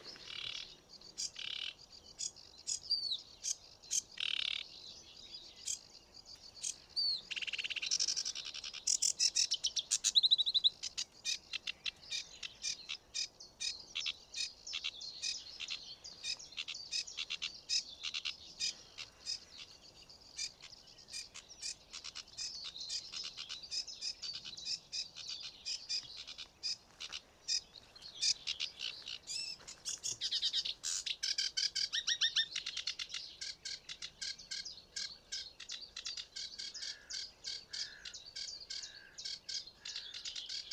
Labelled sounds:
Sedge Warbler (Acrocephalus schoenobaenus)